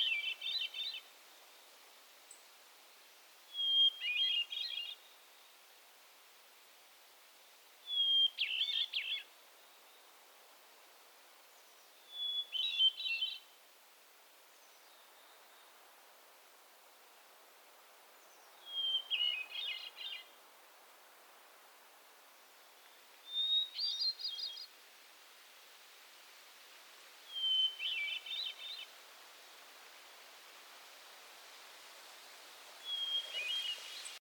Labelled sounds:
Hermit Thrush (Catharus guttatus)
- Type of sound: song